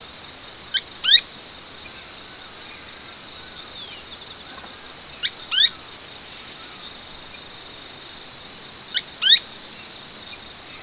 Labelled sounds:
Azara's Spinetail (Synallaxis azarae)
- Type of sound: song
- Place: Antioquia, Municipio de Yarumal, Vereda Corcovado, carretera entre el Alto de Ventanas y el Cedro, Finca Villa Nueva., Colombia
- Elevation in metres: 2100
- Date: 2013-05-24 05:50
- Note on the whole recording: Rastrojo bajo, helechal.Reference:OHMYA _0500